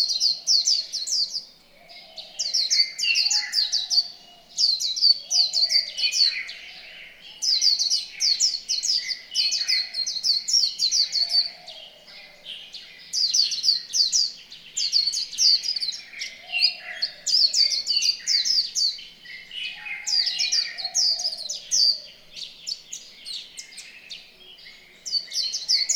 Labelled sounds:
Swinhoe's White-eye (Zosterops simplex)
- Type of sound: dawn song